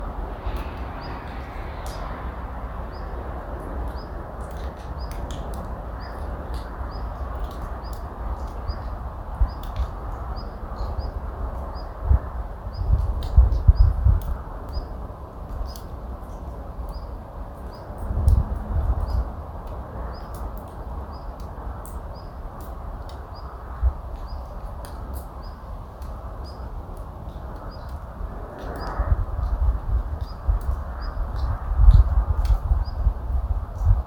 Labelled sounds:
Red-flanked Bluetail (Tarsiger cyanurus)
- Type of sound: alarm call, call
- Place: Kupina, Općina Velika Kopanica, Brodsko-posavska županija, Croatia
- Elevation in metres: 80
- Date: 2024-01-19 15:30
- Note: alarming shortly; present since January 13th, the first record for Croatia habitat: local gardens heard calling only on this occasion